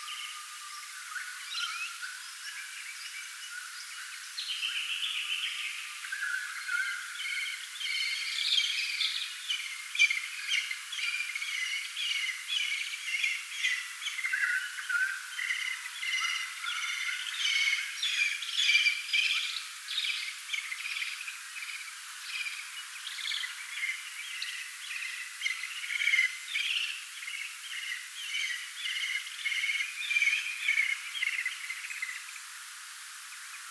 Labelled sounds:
Square-tailed Kite (Lophoictinia isura)
- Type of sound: call